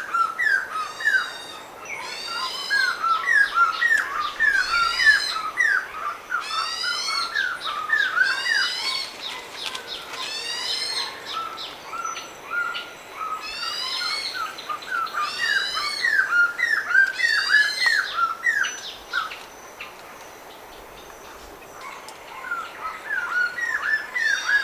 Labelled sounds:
Brown Mesite (Mesitornis unicolor)
- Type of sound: song